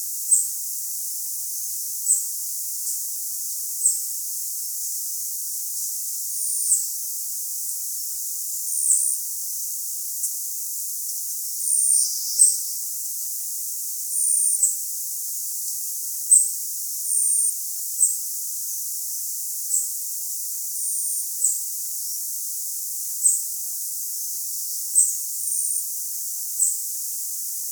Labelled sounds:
Pemba Sunbird (Cinnyris pembae)
- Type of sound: call
- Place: Pemba North, Ngezi Forest edge, Tanzania
- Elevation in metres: 35
- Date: 2021-01-15 06:56